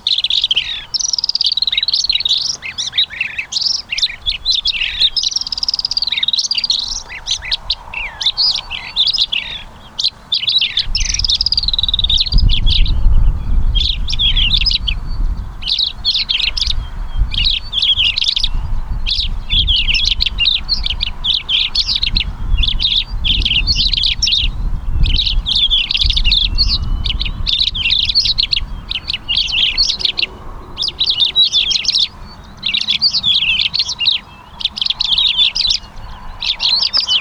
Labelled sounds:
Melodious Lark (Mirafra cheniana)